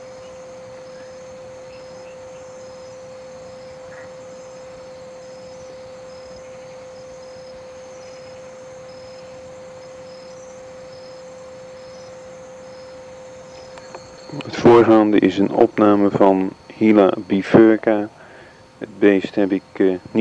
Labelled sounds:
Dendropsophus bifurcus